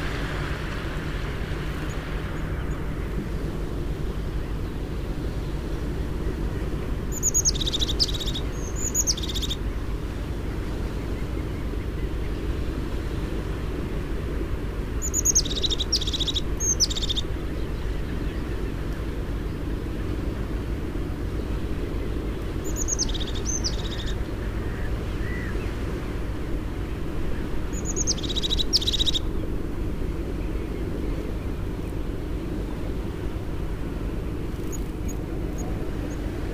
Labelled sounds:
European Crested Tit (Lophophanes cristatus)